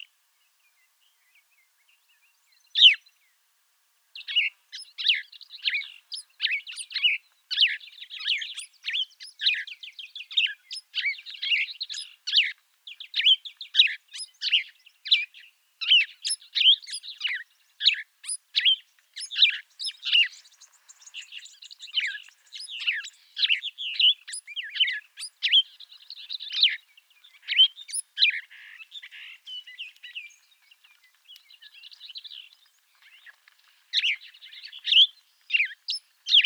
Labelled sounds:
Grey Vireo (Vireo vicinior)
- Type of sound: song